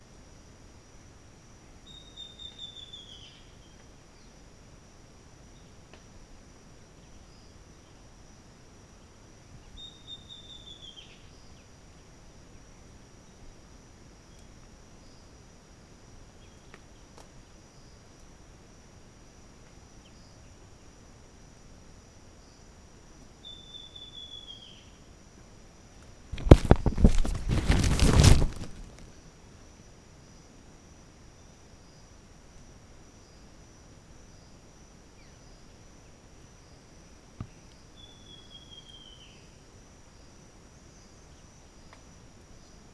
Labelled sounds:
Southern Chestnut-tailed Antbird (Sciaphylax hemimelaena)
- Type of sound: ? song
- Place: Peru
- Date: 2009-07-18